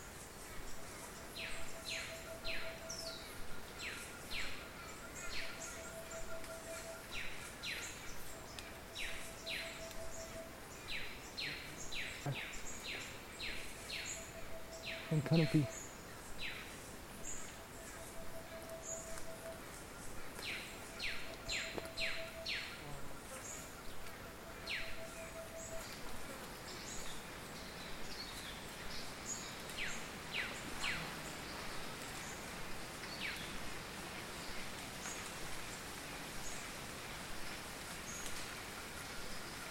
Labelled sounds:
Red-eyed Puffback (Dryoscopus senegalensis)
- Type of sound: call